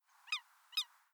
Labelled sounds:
Andean Lapwing (Vanellus resplendens)
- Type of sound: alarm call, call
- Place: Visviri, Chile
- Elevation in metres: 4100
- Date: 2019-08-02 10:00